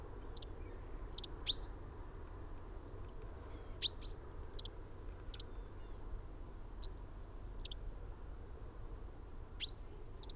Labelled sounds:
Common Chaffinch (Fringilla coelebs)
- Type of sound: call
- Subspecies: coelebs
- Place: Ryedale District (near Helperthorpe), North Yorkshire, England, United Kingdom
- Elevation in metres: 80
- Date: 2022-01-18 08:01